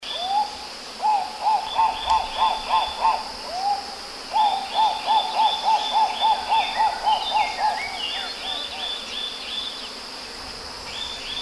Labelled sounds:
Bannerman's Turaco (Tauraco bannermani)
- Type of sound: song
- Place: Mount Oku, Bamenda Highlands, Cameroon
- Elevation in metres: 2350
- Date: 2012-04-05
- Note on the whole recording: A pair of birds singing close on the side of a gulley and being answered by a distant pair, mostly song but there are a few single note calls that are just audible